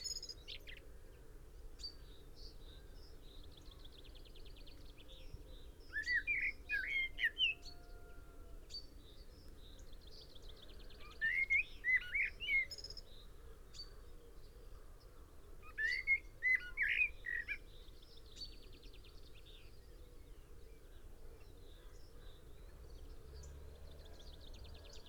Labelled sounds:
Common Blackbird (Turdus merula)
- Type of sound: song